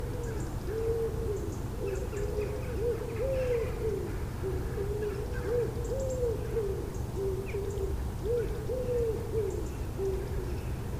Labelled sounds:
Common Wood Pigeon (Columba palumbus)
- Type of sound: call
- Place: Roosendaal, Roosendaal, Noord-Brabant, Netherlands
- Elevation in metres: 10
- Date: 2020-09-02 06:53